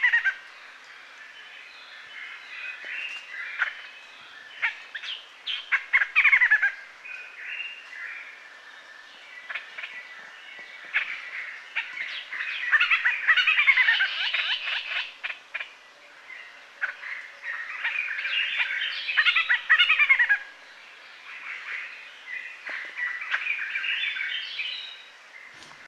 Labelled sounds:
Grey-olive Greenbul (Phyllastrephus cerviniventris)
- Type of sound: song